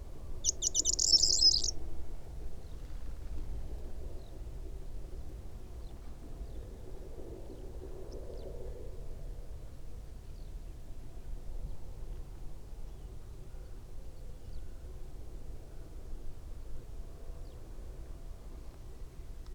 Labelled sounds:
Corn Bunting (Emberiza calandra)